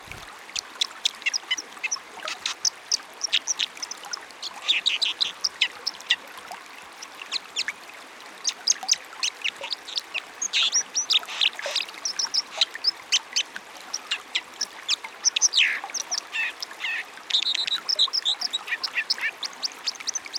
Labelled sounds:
White-throated Dipper (Cinclus cinclus)
- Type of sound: song
- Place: Wallington, Northumberland, England, United Kingdom
- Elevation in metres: 130
- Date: 2000-01-30 08:00
- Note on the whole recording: mic placed in custom-build rock song post in middle of river; bird perched above (running water); no filters